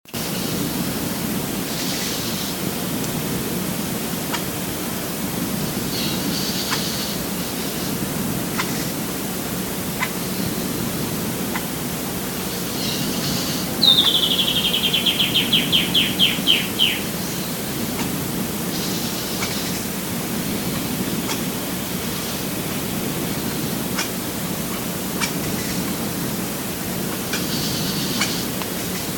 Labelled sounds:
Crested Oropendola (Psarocolius decumanus)
- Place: SFF Los Colorados, Colombia
- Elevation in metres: 300
- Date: 1996-01-08
- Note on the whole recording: Grabado por Mauricio Alvarez Rebolledo el 8/1/1996 en Santuario Los Colorados en Bolívar a los 300m msnm